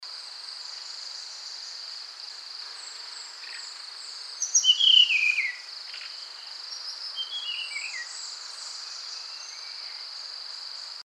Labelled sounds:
Mangrove Blue Flycatcher (Cyornis rufigastra)
- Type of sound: song
- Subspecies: philippinensis
- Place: Nug-As Forest, Alcoy, Cebu, Central Visayas, Philippines
- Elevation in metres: 750
- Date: 2020-02-29 10:13